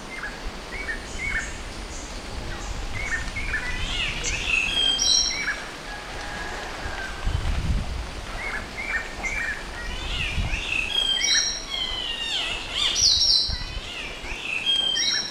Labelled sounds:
Balicassiao (Dicrurus balicassius)
- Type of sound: song